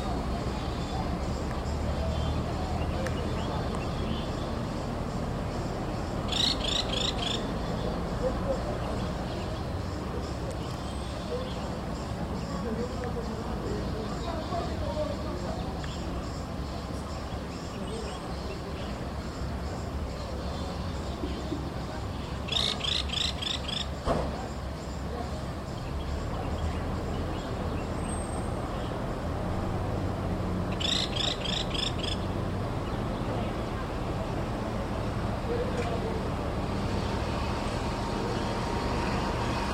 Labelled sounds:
African Grey Woodpecker (Dendropicos goertae)
- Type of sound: call